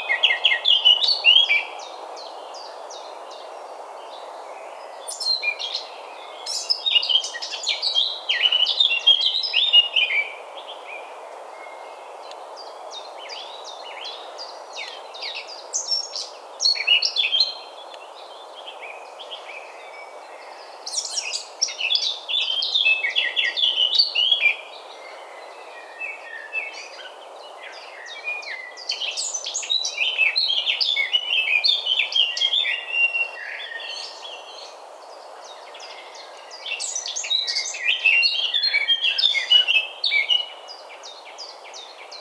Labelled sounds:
Eurasian Blackcap (Sylvia atricapilla)
- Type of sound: song